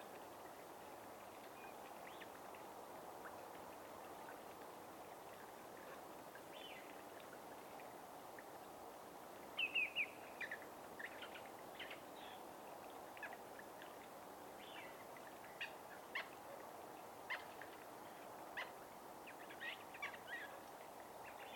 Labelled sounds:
Black-tailed Godwit (Limosa limosa)
- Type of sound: call
- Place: Rossleague, Cork, County Cork, Ireland
- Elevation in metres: 10
- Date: 2022-12-10 03:00